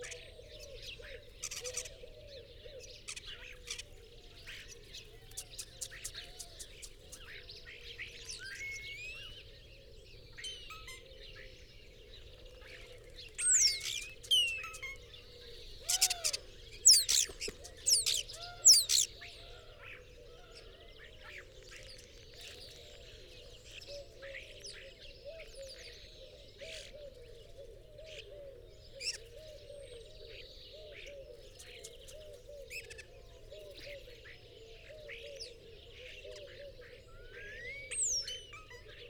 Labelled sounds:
Common Starling (Sturnus vulgaris)
- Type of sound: call